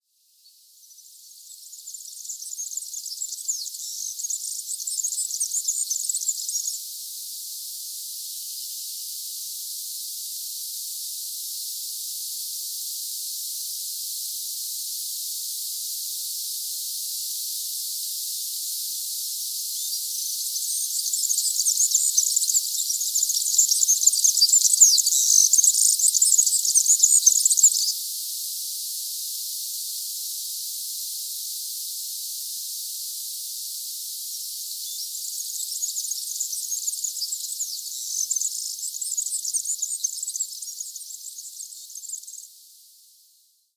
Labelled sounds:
European Serin (Serinus serinus)
- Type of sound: song
- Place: Arqua' Petrarca, Provincia di Padova, Veneto, Italy
- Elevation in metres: 100
- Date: 2017-07-02 07:00